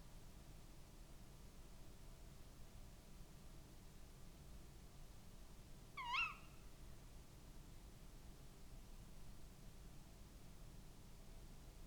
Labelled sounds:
Tawny Owl (Strix aluco)